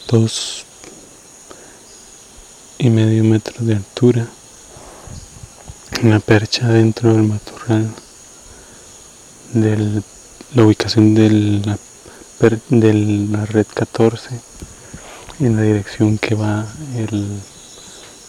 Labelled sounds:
Long-billed Hermit (Phaethornis longirostris)
- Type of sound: song